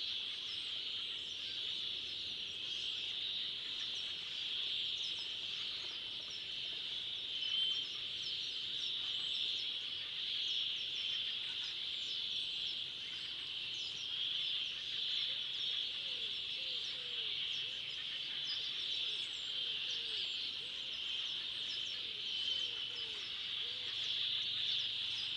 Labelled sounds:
Brambling (Fringilla montifringilla)
- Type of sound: song